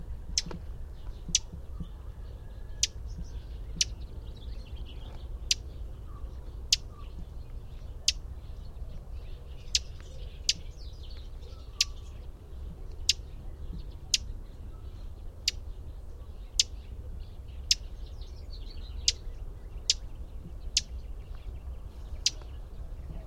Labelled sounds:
Lincoln's Sparrow (Melospiza lincolnii)
- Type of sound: call
- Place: San Miguel de Allende, Jardin Botanico, Mexico
- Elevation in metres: 1900
- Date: 2015-11-08 08:00